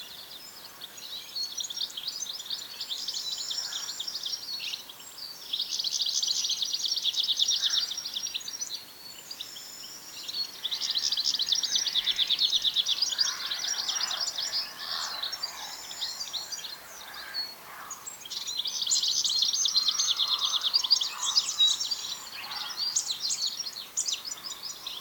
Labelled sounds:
European Goldfinch (Carduelis carduelis)
- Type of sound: song